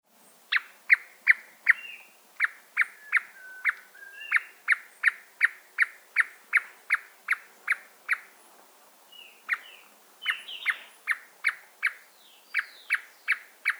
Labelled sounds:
Blackish Tapaculo (Scytalopus latrans)
- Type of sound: call
- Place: Reserva Rio Blanco, Aguas de Manizales, Manizales, Colombia
- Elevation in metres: 2200
- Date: 2017-02-03 10:04